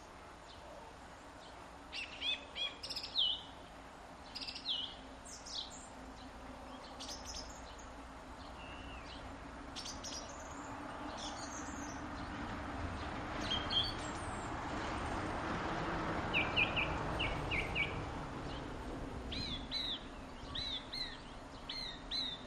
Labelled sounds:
Song Thrush (Turdus philomelos)
- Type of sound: song